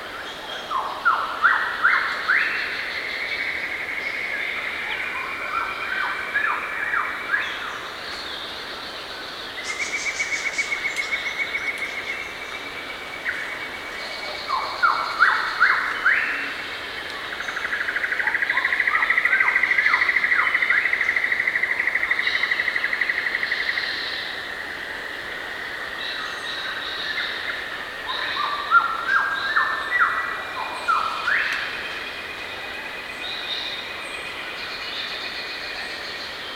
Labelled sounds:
Albert's Lyrebird (Menura alberti)
- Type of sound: song